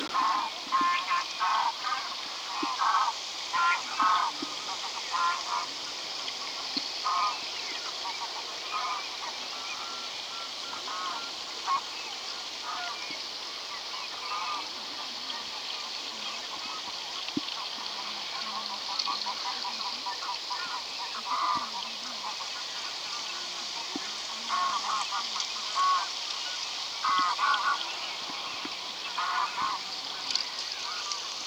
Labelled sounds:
Greylag Goose (Anser anser)
- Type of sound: alarm call, call, deep calls
- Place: Arrondissement de Sarrebourg-Château-Salins (near Tarquimpol), Moselle, Grand Est, France
- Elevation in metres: 220
- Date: 2023-02-11 16:00